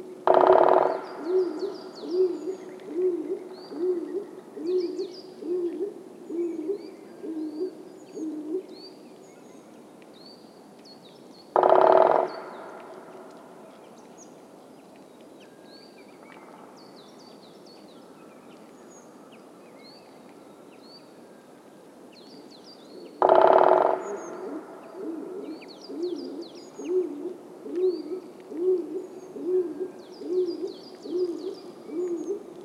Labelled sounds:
Stock Dove (Columba oenas)